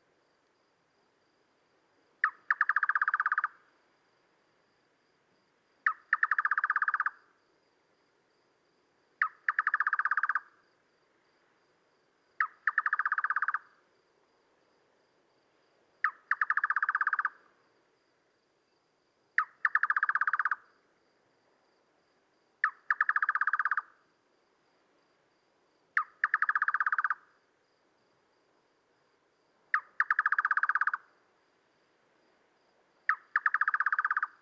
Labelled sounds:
Madagascar Nightjar (Caprimulgus madagascariensis)
- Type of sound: song